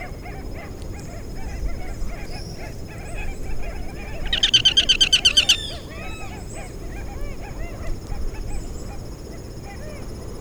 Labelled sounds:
Lesser Yellowlegs (Tringa flavipes)
- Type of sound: call
- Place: Ilha do Pontal, Piratininga, Niterói, Brazil
- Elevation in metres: 0
- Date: 2020-11-11 06:30